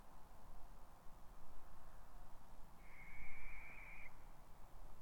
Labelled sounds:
Western Barn Owl (Tyto alba)
- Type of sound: nocturnal flight call
- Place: Southfield Golf Course, Oxford, Oxfordshire, Great Britain, United Kingdom
- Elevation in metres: 90
- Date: 2021-03-22 21:30